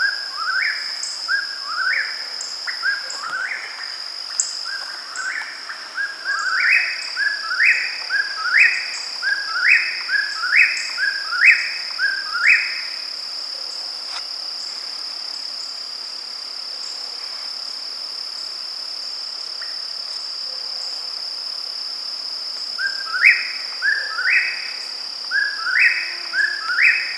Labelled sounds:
Eastern Whip-poor-will (Antrostomus vociferus)